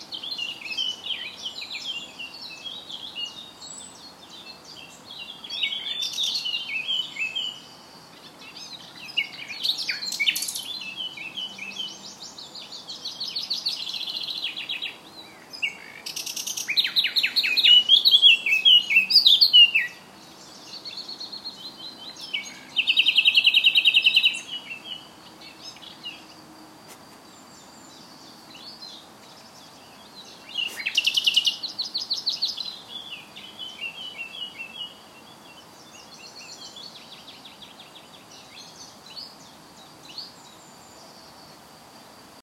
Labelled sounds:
Common Nightingale (Luscinia megarhynchos)
- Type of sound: song